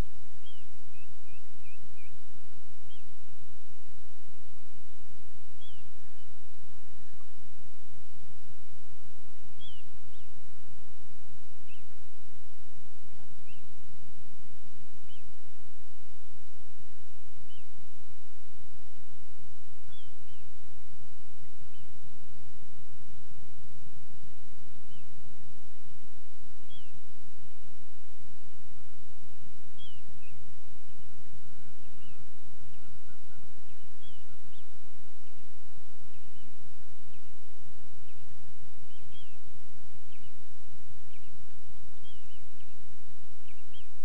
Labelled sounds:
Little Ringed Plover (Charadrius dubius)
- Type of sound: nocturnal flight call